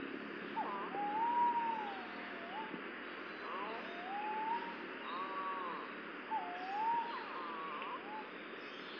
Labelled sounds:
Flores Green Pigeon (Treron floris)
- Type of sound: song
- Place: Alor Selatan, Kabupaten Alor, Nusa Tenggara Timur, Indonesia
- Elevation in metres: 1100
- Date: 2017-06-17 07:00